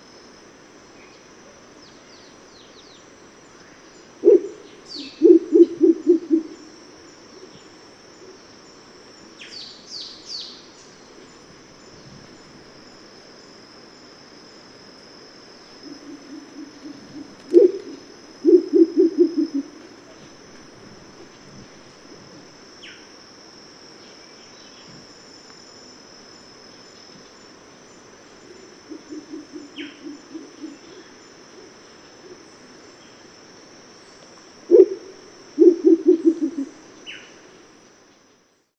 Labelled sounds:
Barking Imperial Pigeon (Ducula latrans)
- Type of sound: song